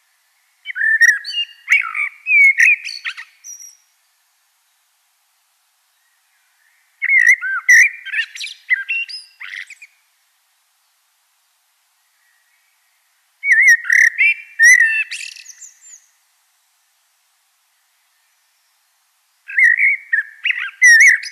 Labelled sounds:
Common Blackbird (Turdus merula)
- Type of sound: song